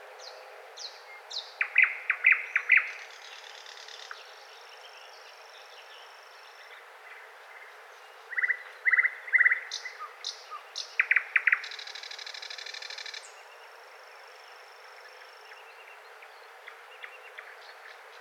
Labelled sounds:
Thrush Nightingale (Luscinia luscinia)
- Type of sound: song